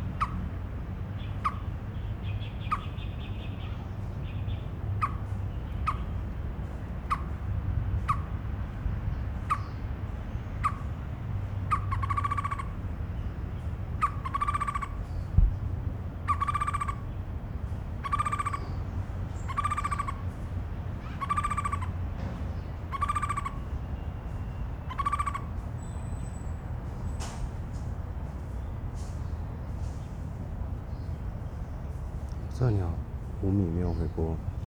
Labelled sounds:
Taiwan Barbet (Psilopogon nuchalis)
- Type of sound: song